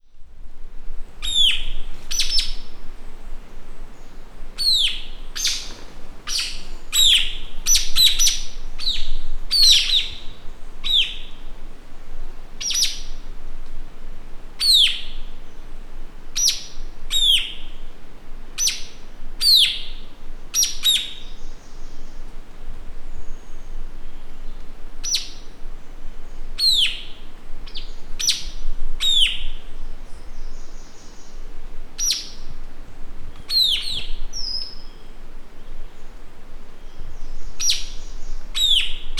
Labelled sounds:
White-capped Tanager (Sericossypha albocristata)
- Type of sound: call
- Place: San Isidro lodge, Napo, Ecuador
- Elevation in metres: 2200
- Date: 2011-06-11 12:00